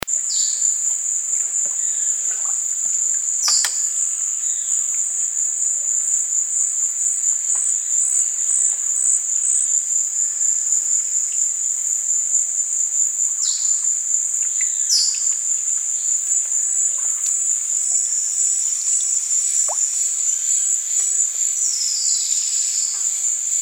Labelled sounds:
American Pygmy Kingfisher (Chloroceryle aenea)
- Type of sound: call, song
- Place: Sacha Lodge, Sucumbios, Ecuador
- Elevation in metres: 240
- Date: 2016-02-19 15:30
- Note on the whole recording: Natural duet from two unseen individuals along blackwater flooded forest. First "dzert" calls followed at 0:21 by descending, song-like phrases (with the second individual giving the "dzert" calls). Finally, at about 0:35, a C. inda gives a "dzert" call and its lower-pitched "song" while one of the C. aenea gives flight calls and departs